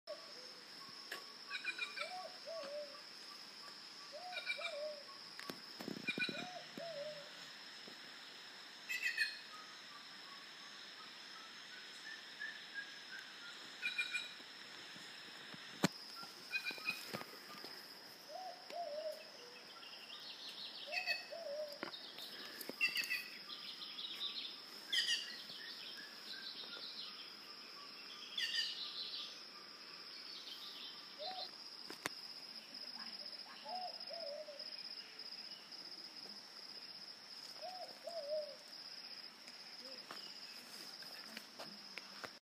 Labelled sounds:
Plumbeous Pigeon (Patagioenas plumbea)
- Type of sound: song
- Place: Refugio Los Volcanes, Santa Cruz, Bolivia
- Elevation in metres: 1100
- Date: 2015-11-18 08:00